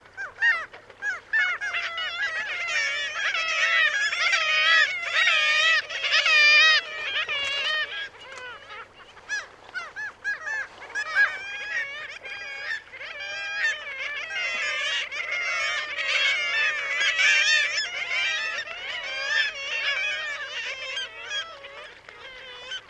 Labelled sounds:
Black-legged Kittiwake (Rissa tridactyla)
- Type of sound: call
- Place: Hotellneset, Longyearbyen, Norway
- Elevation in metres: 2
- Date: 2014-06-02 07:00
- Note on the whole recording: Birds bathing in fresh water pond near the sea